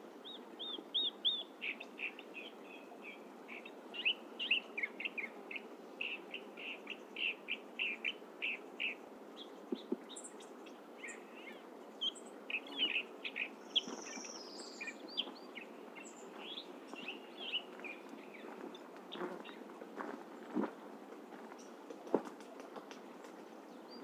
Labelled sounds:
Northern Flicker (Colaptes auratus)
- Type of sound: call, tapping
- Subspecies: cafer
- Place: Los Osos, Montana de Oro State Park, Coon Creek Trail, California, United States
- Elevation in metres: 50
- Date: 2020-05-21 13:26